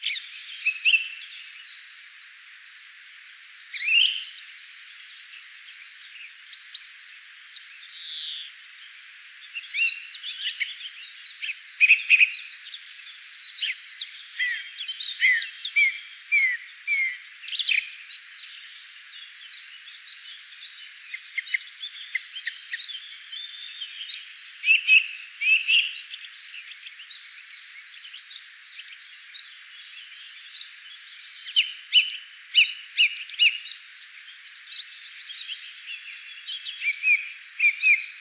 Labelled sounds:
Song Thrush (Turdus philomelos)
- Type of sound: song